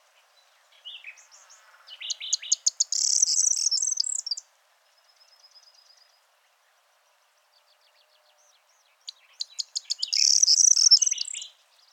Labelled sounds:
Corn Bunting (Emberiza calandra)
- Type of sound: song